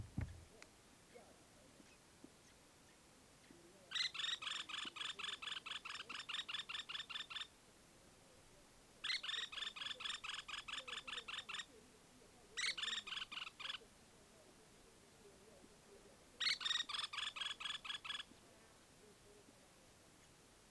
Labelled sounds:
African Grey Woodpecker (Dendropicos goertae)
- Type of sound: alarm call, call
- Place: Ouadâne, Chinguetti, Adrar, Mauritania
- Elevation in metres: 380
- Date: 2018-04-19 09:00
- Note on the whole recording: Female calling above nesting hole in Acacia tree